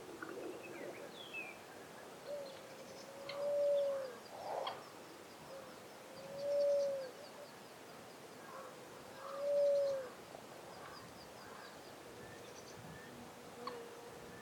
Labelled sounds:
Namaqua Dove (Oena capensis)
- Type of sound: call, song
- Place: Aberdeen Plain (near Noagashoogte), Western District, Eastern Cape, South Africa
- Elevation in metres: 440
- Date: 2021-03-07 06:30